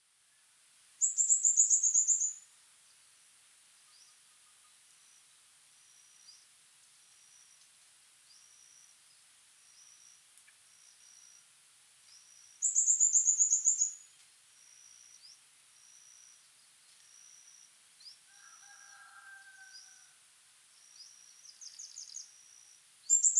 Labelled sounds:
Scarlet-backed Flowerpecker (Dicaeum cruentatum)
- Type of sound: song
- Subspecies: cruentatum
- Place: Nong Yao, Tha Ngon, Vientiane Prefecture, Laos
- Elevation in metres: 180
- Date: 2024-01-02 08:15